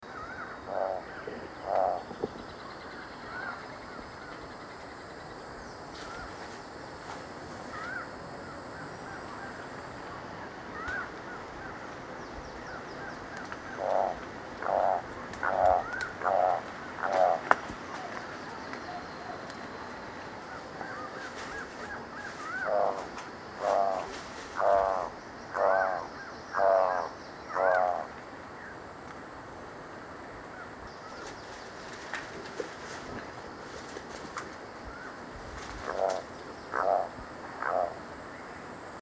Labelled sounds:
Gould's Toucanet (Selenidera gouldii)
- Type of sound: song
- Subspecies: baturitensis
- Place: Guaramiranga, Guaramiranga, Ceará, Brazil
- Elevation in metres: 850
- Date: 2019-10-23 17:00